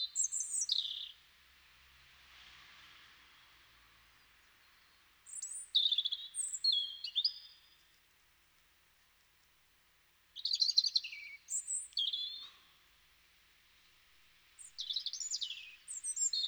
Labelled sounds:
European Robin (Erithacus rubecula)